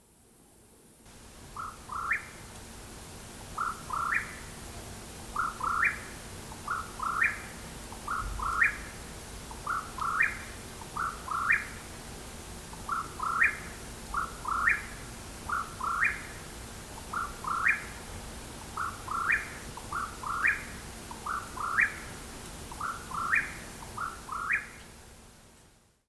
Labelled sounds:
Mexican Whip-poor-will (Antrostomus arizonae)
- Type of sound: call
- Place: Cave Creek Ranch, Portal, Arizona, United States
- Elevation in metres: 1500
- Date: 2018-05-06 21:30
- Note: Riparian southwestern Chihuahuan desert woodland